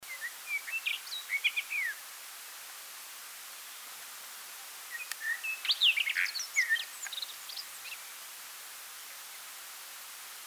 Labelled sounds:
Common Rock Thrush (Monticola saxatilis)
- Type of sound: song
- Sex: male
- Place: Baga Bogt, Baruunbayan-Ulaan, Övörkhangai, Mongolia
- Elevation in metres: 2200
- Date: 2018-06-13 05:12